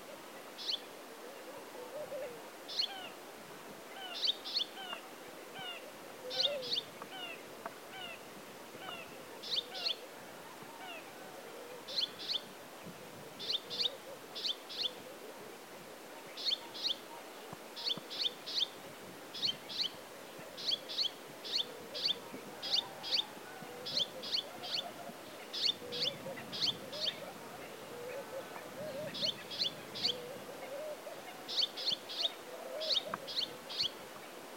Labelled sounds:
White-bellied Sunbird (Cinnyris talatala)
- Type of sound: song